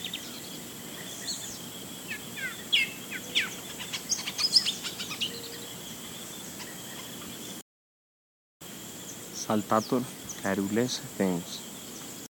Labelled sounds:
Olivaceous Saltator (Saltator olivascens)